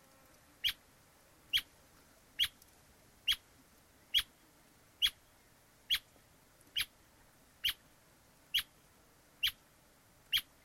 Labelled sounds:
Brasilia Tapaculo (Scytalopus novacapitalis)
- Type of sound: song